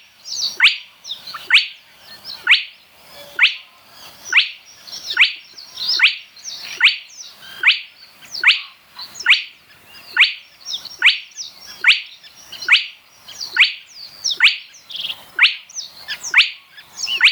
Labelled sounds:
Spotted Crake (Porzana porzana)
- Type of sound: song